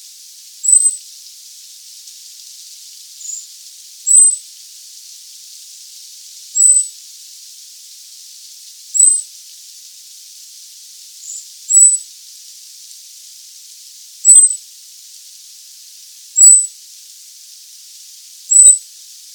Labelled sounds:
Common Blackbird (Turdus merula)
- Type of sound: call